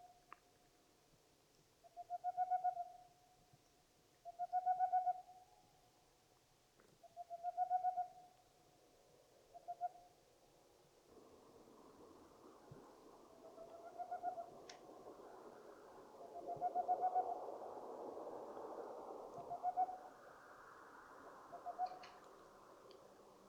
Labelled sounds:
Boreal Owl (Aegolius funereus)
- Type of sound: song